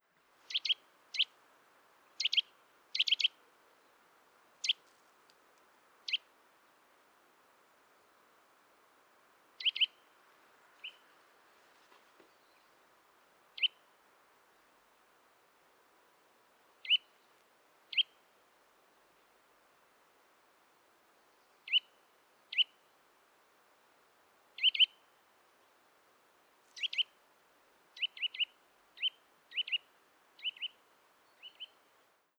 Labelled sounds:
Eurasian Nuthatch (Sitta europaea)
- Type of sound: call
- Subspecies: europaea
- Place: Tartu, Tartu City, Tartu maakond, Estonia
- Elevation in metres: 70
- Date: 2020-11-14 09:00
- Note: Djut-calls